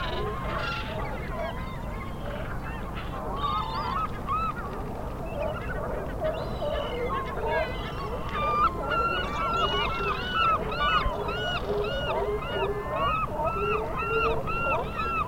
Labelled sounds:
Glaucous-winged Gull (Larus glaucescens)
- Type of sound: call